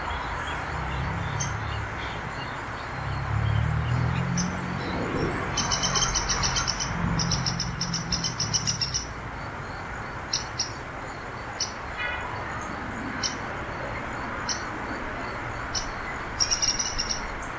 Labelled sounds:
Downy Woodpecker (Dryobates pubescens)
- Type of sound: call
- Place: Green Township (near Cincinnati), Hamilton County, Ohio, United States
- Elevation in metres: 280
- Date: 2021-09-26 10:30
- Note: Possibly two birds interacting in neighbor's Silver Maple (Acer saccharinum) in close proximity to a Red-bellied Woodpecker (Melanerpes carolinus)